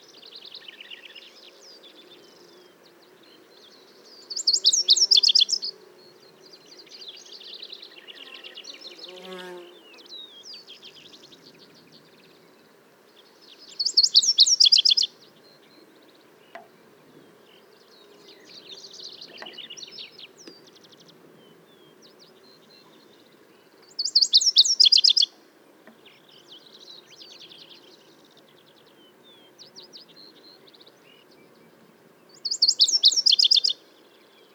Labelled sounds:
Lazuli Bunting (Passerina amoena)
- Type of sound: song